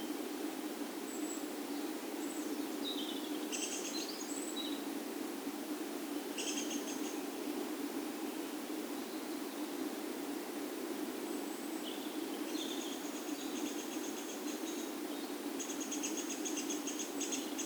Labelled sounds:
Song Thrush (Turdus philomelos)